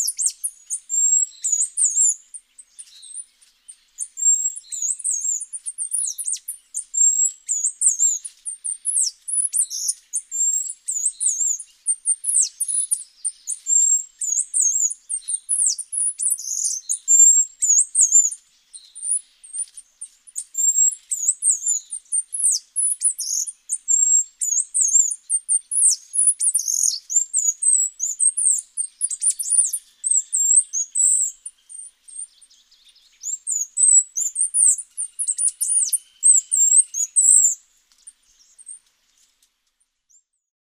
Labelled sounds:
Chestnut-capped Brushfinch (Arremon brunneinucha)
- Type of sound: song